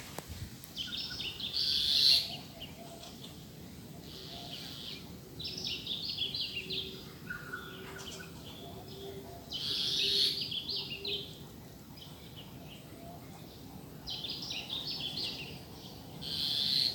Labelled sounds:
Shining Flycatcher (Myiagra alecto)
- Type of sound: call
- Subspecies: melvillensis
- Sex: male
- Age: adult
- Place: Moth Block (Casuarina Coastal Reserve Land Care Group) (near Tiwi), Darwin Municipality, Northern Territory, Australia
- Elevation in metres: 10
- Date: 2022-03-09 16:56
- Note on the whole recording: harsh rasps